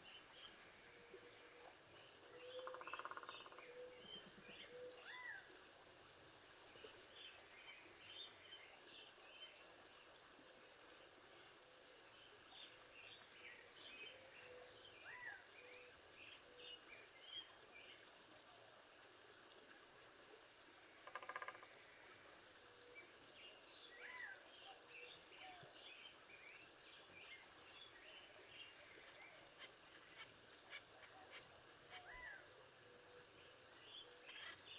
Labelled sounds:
Acorn Woodpecker (Melanerpes formicivorus)